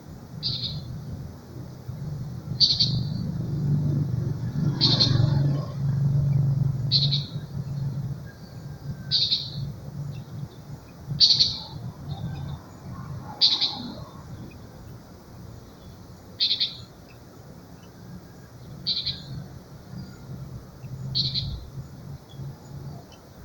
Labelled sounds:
Antillean Nighthawk (Chordeiles gundlachii)
- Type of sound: song